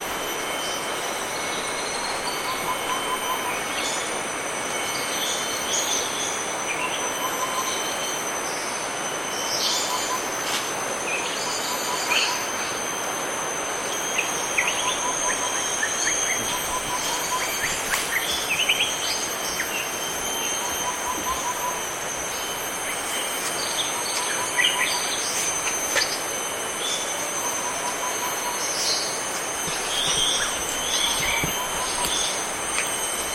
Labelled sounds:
Black-throated Babbler (Stachyris nigricollis)
- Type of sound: song
- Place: Ulu Guar, Kuala Kangsar, Manong, Perak, Malaysia
- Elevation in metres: 550
- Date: 2013-08-31 10:00
- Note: Black-throated Babbler was seen here and where this sound was coming from. Faint calls not quite full song. The bird was foraging through a vine tangle and forest understory. I didn't see Chestnut-winged Babbler here which might be another option